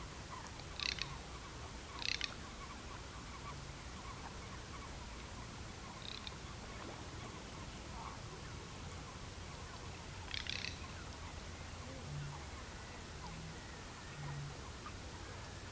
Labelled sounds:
Garganey (Spatula querquedula)
- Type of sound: flight call